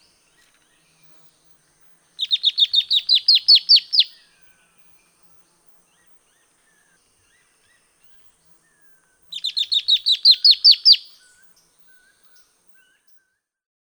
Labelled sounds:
Black-throated Antbird (Myrmophylax atrothorax)
- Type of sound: song